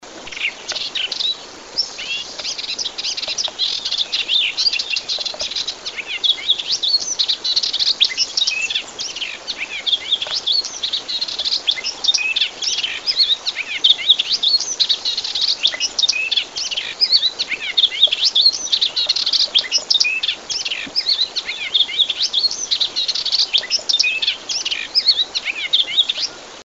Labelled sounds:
Melodious Warbler (Hippolais polyglotta)
- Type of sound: song
- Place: Domaine du Rey, Lignairolles, France
- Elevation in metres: 225
- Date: 2008-05-19